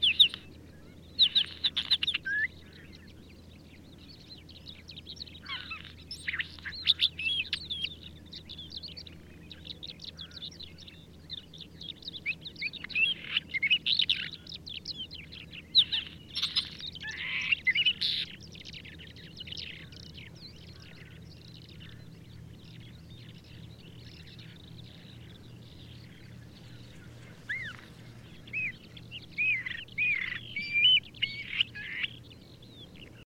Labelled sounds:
Isabelline Wheatear (Oenanthe isabellina)
- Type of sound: song